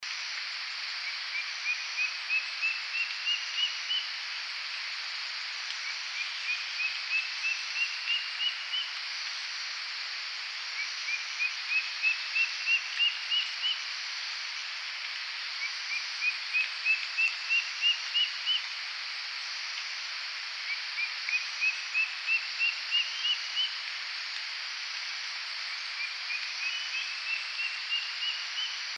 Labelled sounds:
Philippine Drongo-Cuckoo (Surniculus velutinus)
- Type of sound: song
- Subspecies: velutinus
- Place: Ulot River, Paranas, Samar National Park, Eastern Visayas, Philippines
- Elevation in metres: 140
- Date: 2020-02-25 07:23